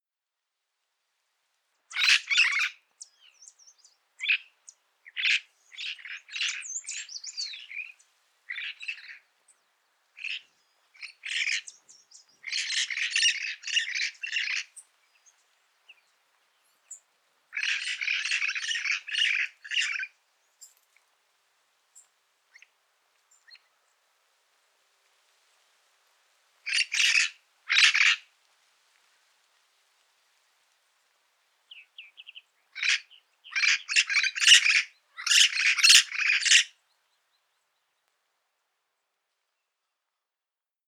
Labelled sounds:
Yellow-shouldered Amazon (Amazona barbadensis)
- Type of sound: call
- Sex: female, male
- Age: adult
- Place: Lake Goto, Bonaire, Netherlands
- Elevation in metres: 10
- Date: 2021-08-05 09:42